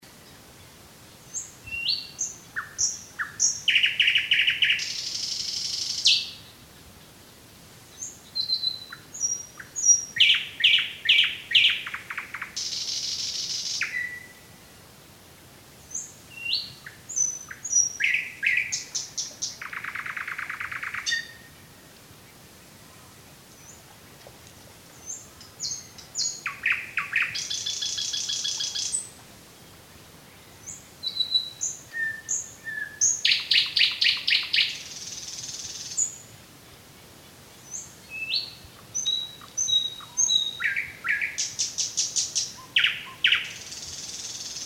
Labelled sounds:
Thrush Nightingale (Luscinia luscinia)
- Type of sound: song
- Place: Gurre Sø, Denmark
- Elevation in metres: 10
- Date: 1982-05-24
- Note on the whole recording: Tape ref. 1A 136-150